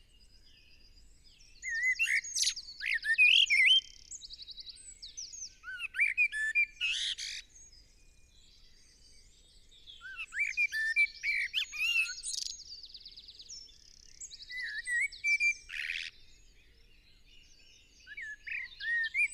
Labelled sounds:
Common Blackbird (Turdus merula)
- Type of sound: song